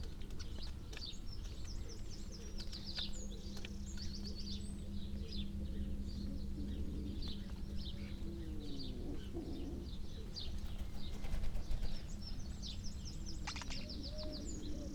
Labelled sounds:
Common Starling (Sturnus vulgaris)